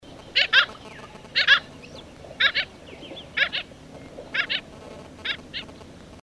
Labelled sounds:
Black Skimmer (Rynchops niger)
- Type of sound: call
- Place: Playón Rio Orteguaza - Vereda Canelos, Colombia
- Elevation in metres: 240
- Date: 2021-12-16 08:30